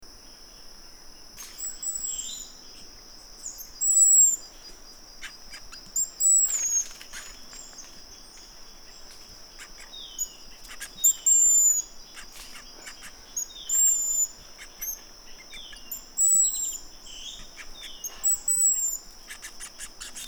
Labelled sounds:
Scarlet-breasted Fruiteater (Pipreola frontalis)
- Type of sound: call
- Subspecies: squamipectus
- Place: Santa Cecilia track, above Paquisha, Zamora-Chinchipe, Ecuador
- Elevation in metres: 1700
- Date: 2011-08-09 15:50
- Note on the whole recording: natural vocalizations; various call types from a female-plumaged bird at a fruiting tree, part of a group of five fruiteaters (four female-plumaged and one male-plumaged)